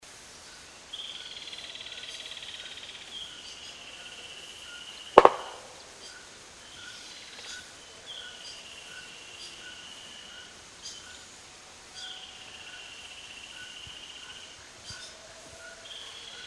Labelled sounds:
Pale-billed Woodpecker (Campephilus guatemalensis)
- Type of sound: drumming
- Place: Rio Bravo Research Area, Orange Walk Dist., Belize
- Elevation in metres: 100
- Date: 1994-02-24
- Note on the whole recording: Natural drum